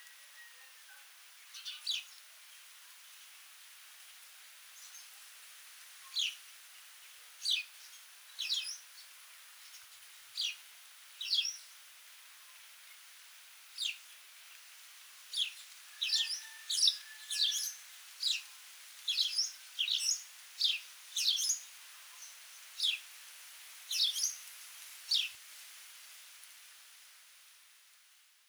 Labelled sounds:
Iago Sparrow (Passer iagoensis)
- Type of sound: call